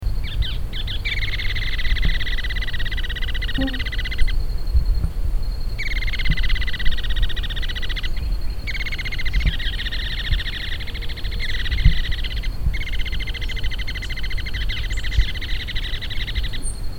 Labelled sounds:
Rusty-backed Antwren (Formicivora rufa)
- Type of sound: song
- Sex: female, male
- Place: Araraquara, São Paulo, Brazil
- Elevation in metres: 600
- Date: 2012-06-19 07:00
- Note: FNJV 29538 - Casa da Floresta